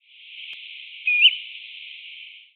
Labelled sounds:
Common Ringed Plover (Charadrius hiaticula)
- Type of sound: flight call
- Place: Momas, Pyrénées-Atlantiques, Aquitaine, France
- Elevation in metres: 150
- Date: 2013-09-03 09:30